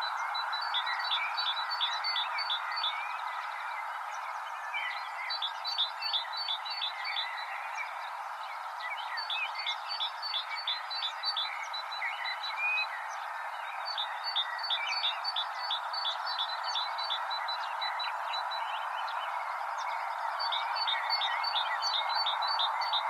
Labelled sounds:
Great Tit (Parus major)
- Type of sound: song